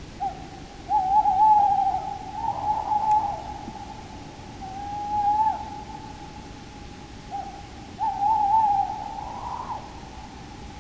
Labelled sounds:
Tawny Owl (Strix aluco)
- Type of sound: song